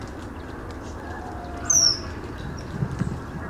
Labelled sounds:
Common Kingfisher (Alcedo atthis)
- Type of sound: call
- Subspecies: ispida
- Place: Benschop, Lopik, Utrecht, Netherlands
- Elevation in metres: 0
- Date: 2021-10-10 9:30